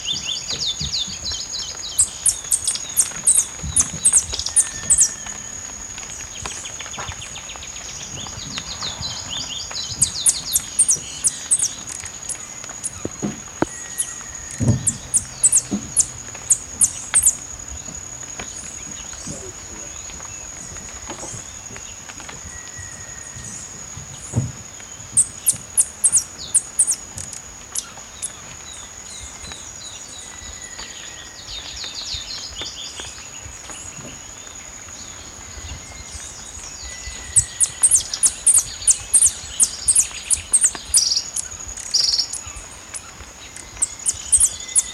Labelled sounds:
Purple-chested Hummingbird (Polyerata rosenbergi)
- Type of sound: song